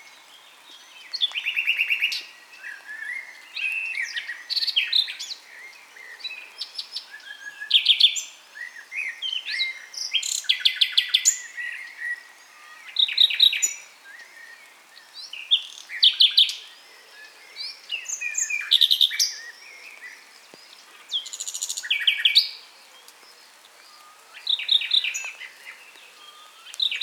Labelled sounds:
Common Nightingale (Luscinia megarhynchos)
- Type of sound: song